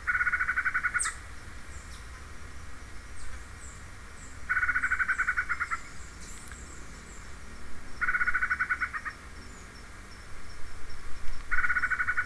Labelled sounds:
Planalto Slaty Antshrike (Thamnophilus pelzelni)
- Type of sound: chamado de contato